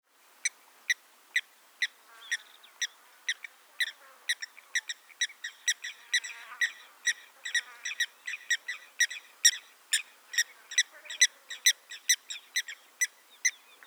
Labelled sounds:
Blacksmith Lapwing (Vanellus armatus)
- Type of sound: call
- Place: Chikuni, Bangweulu, Zambia
- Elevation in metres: 1200
- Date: 2020-07-22